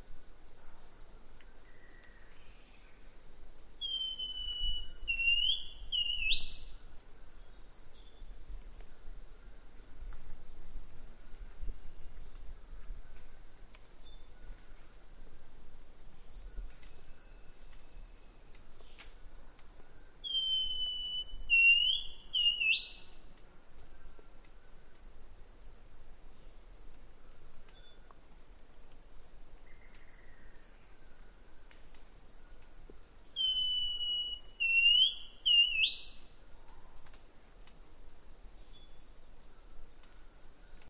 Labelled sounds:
Brown-winged Schiffornis (Schiffornis turdina)
- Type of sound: song